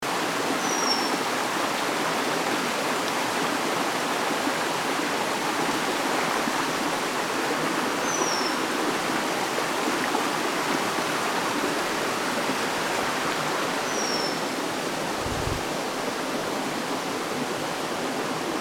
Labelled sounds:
Bornean Forktail (Enicurus borneensis)
- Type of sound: call
- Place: Mount Kinabalu, Sabah, Borneo, Malaysia
- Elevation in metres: 1350
- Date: 2010-09-20 09:00
- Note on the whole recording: This taxon is now usually split as Bornean Forktail. This bird was near an active nest